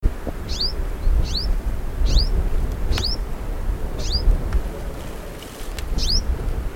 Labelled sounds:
Purple Sunbird (Cinnyris asiaticus)
- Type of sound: call
- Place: Entrance to the Ras AlShajer Nature Reserve, Oman
- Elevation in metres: 10
- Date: 2018-11-27 12:30
- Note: Recorded with my ZOOM H5 Handy recorder. High pass filter applied in Audacity Bird feeding from a bush with flowers along the road. The bird was scared and when my car came I parked next to the bush and the bird came back after 5 minutes. Picture and recording from inside the car The very same bird you can see on the picture